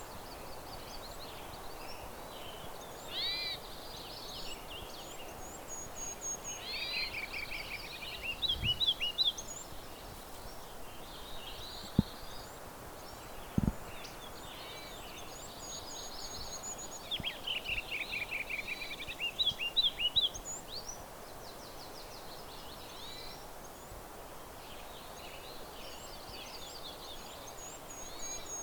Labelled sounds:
Ruby-crowned Kinglet (Corthylio calendula)
- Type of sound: song